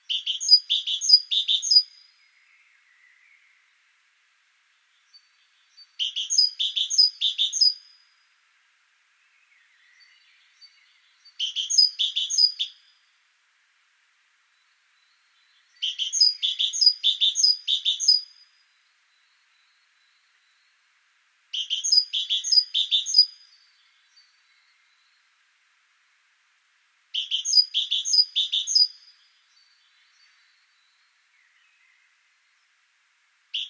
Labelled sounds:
Great Tit (Parus major)